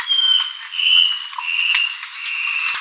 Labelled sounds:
Black-spotted Bare-eye (Phlegopsis nigromaculata)
- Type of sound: song
- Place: Cocha Cashu Biological Station, Manu National Park, Peru
- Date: 2001-08-23
- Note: Recording (but not sound of interest) edited. part of one quiet series and one loud desceneding series. Habitat: Evergreen lowland forest, Flood plain forest. Ref: CC3B326